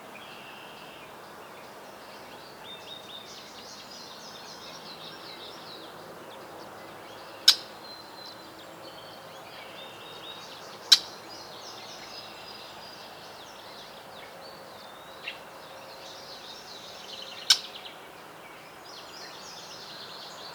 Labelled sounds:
Red-winged Blackbird (Agelaius phoeniceus)